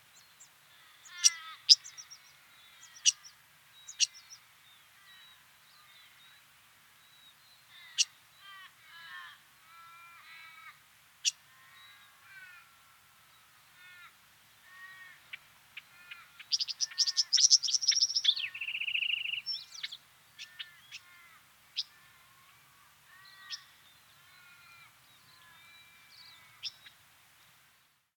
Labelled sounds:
Tawny Grassbird (Cincloramphus timoriensis)